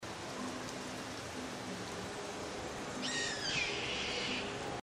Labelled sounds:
Yellow-headed Caracara (Milvago chimachima)
- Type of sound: call, song
- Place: Medellín, Medellín, Antioquia, Colombia
- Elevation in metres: 1632
- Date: 2017-01-01 16:30